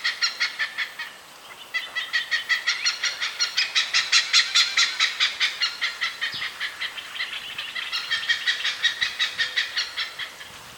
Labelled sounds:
Oriental Pied Hornbill (Anthracoceros albirostris)
- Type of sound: call